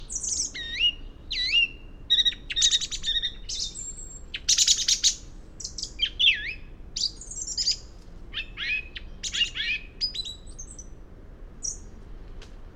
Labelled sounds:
Song Thrush (Turdus philomelos)
- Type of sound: song
- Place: Cobh, Cork, County Cork, Ireland
- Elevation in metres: 0
- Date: 2021-01-25 10:30